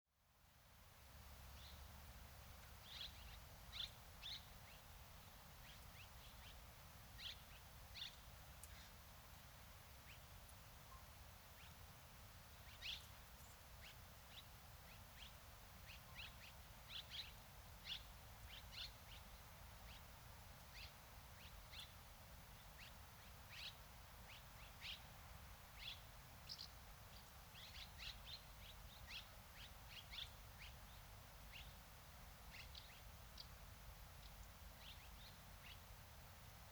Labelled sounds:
Red-rumped Swallow (Cecropis daurica)
- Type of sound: flight call
- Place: Valle del Guadiato (near Obejo), Córdoba, Andalucía, Spain
- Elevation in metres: 400
- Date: 2021-08-30